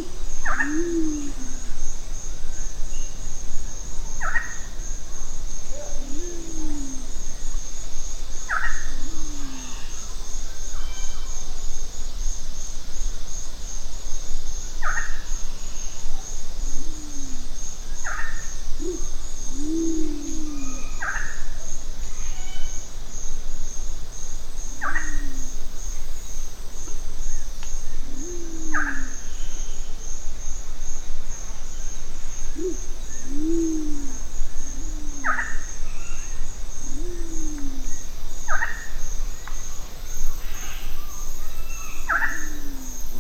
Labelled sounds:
New Guinea Friarbird (Philemon novaeguineae)